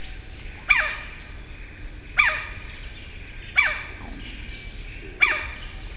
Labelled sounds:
White-bellied Woodpecker (Dryocopus javensis)
- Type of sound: Call
- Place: Jalan Badas, Belait, Brunei
- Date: 2021-05-25 07:25